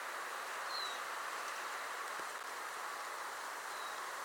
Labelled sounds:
Eurasian Siskin (Spinus spinus)
- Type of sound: flight call
- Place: Maarn, Utrechtse Heuvelrug, Utrecht, Netherlands
- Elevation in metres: 10
- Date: 2018-02-03 02:00
- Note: Recorder runs all night to record nocturnal migrants